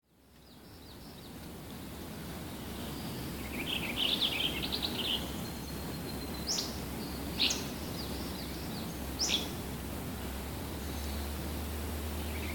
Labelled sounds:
Purple Finch (Haemorhous purpureus)
- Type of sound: song
- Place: Port Orchard, Kitsap County, Washington, United States
- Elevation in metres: 140
- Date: 2016-05-10 10:00